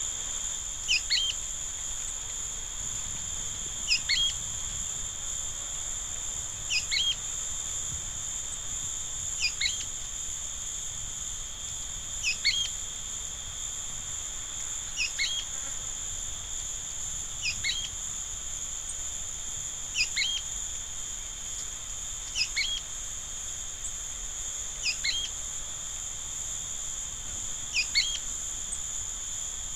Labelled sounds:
Sooty-fronted Spinetail (Synallaxis frontalis)
- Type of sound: song
- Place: Serra da Canastra, Minas Gerais, Brazil
- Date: 2004-08-03 11:30
- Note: ID certainty 100%. (Archiv. tape 330 side A track 8 seq. A)